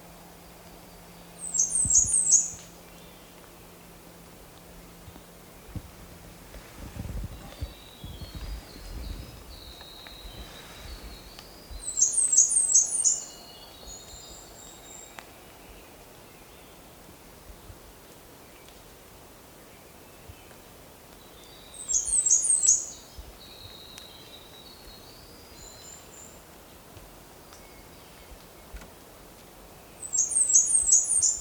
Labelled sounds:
American Redstart (Setophaga ruticilla)
- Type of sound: song